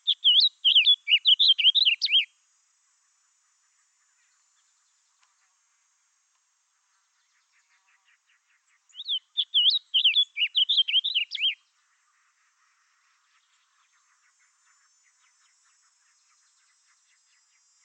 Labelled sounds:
Grey-crowned Yellowthroat (Geothlypis poliocephala)
- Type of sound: song